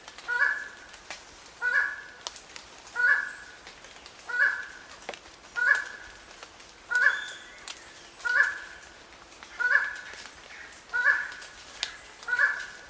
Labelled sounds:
Highland Tinamou (Nothocercus bonapartei)
- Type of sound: song